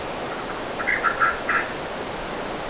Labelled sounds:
Little Greenbul (Eurillas virens)
- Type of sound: song
- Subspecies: zanzibarica
- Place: Kiwengwa-Pongwe forest_Kaskazini B, Unguja North Region, Zanzibar, Tanzania
- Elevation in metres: 29
- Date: 2021-01-26 15:08